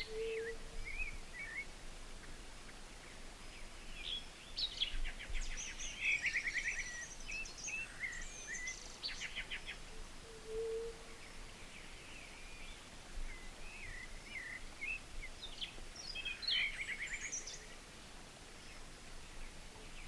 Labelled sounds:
White-tipped Dove (Leptotila verreauxi)
- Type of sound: song